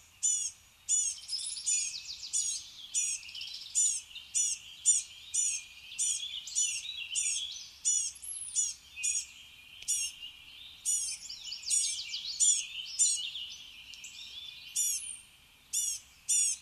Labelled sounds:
Blue-grey Gnatcatcher (Polioptila caerulea)
- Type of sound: song